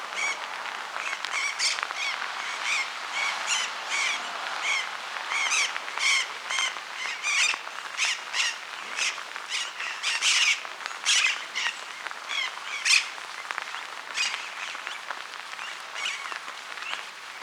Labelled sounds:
Austral Parakeet (Enicognathus ferrugineus)